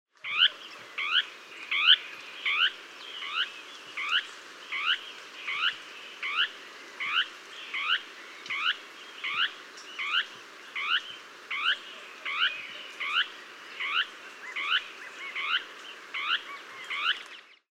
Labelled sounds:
Dusky Tapaculo (Scytalopus fuscus)
- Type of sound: song
- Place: Parque Nacional La Campana, Sector Cajón, V Región, Chile
- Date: 2018-12-09 07:00